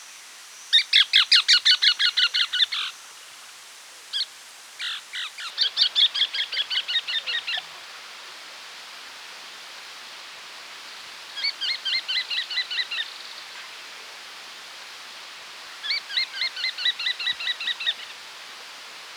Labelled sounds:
Rusty-backed Spinetail (Cranioleuca vulpina)